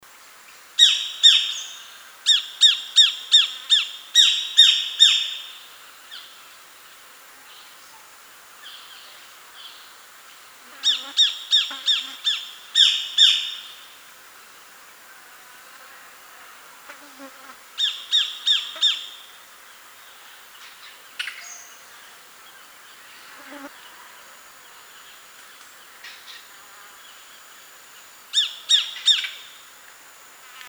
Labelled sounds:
Melanesian Kingfisher (Todiramphus tristrami)
- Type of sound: call
- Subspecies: alberti
- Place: near Hambere, Kolombangara, New Georgia Group, Western Province, Solomon Islands
- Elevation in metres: 5
- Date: 2015-09-08 12:32
- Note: Melanesian Kingfisher T. tristrami